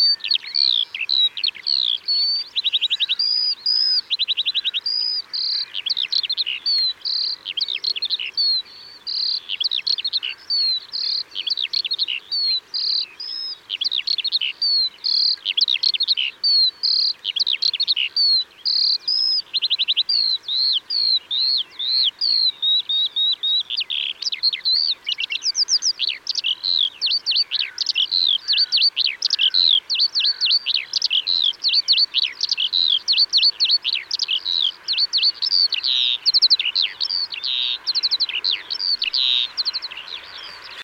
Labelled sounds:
Eurasian Skylark (Alauda arvensis)
- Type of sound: song